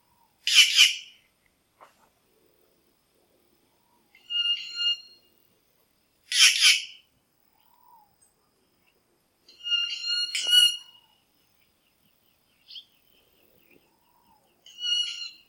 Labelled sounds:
Inca Jay (Cyanocorax yncas)